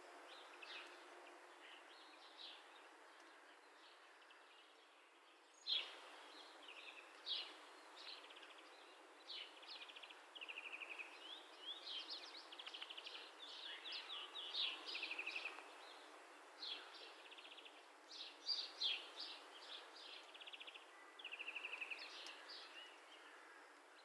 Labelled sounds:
European Greenfinch (Chloris chloris)